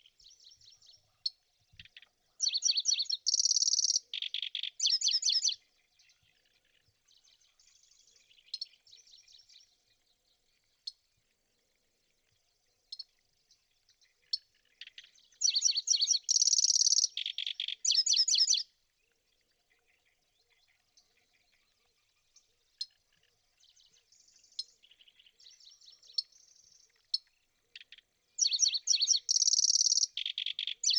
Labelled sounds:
Pallas's Grasshopper Warbler (Helopsaltes certhiola)
- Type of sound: song